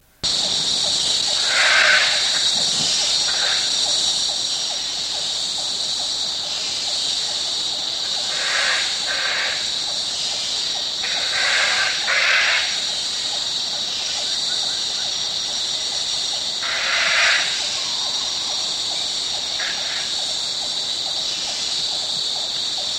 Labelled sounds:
Black Hornbill (Anthracoceros malayanus)
- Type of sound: call
- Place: Sabah; Danum Valley, Malaysia
- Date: 1990-09-03